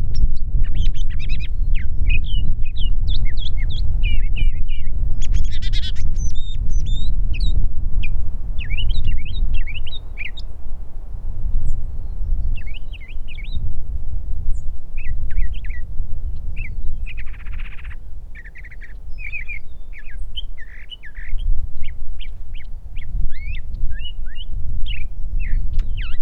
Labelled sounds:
Northern Mockingbird (Mimus polyglottos)
- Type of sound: song